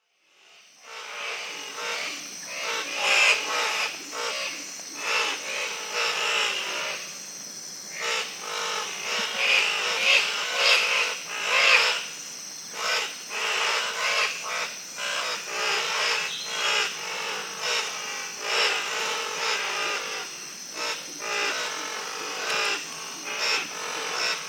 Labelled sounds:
Masked Shining Parrot (Prosopeia personata)
- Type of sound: call
- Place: Pipeline track, Colo y Suva, Viti Levu, Fiji
- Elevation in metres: 200
- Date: 2017-04-02 07:30
- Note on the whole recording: A group of about 10 birds calling from high in the canopy